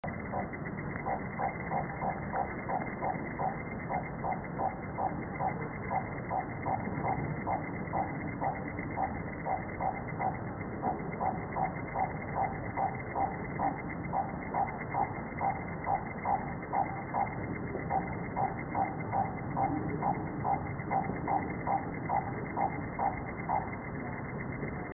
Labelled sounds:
Large-tailed Nightjar (Caprimulgus macrurus)
- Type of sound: call
- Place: Tembalang, Kota Semarang, Jawa Tengah, Indonesia
- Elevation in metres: 200
- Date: 2017-06-28 18:00
- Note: Filtered above 2000 Hz to remove high frequency insect sound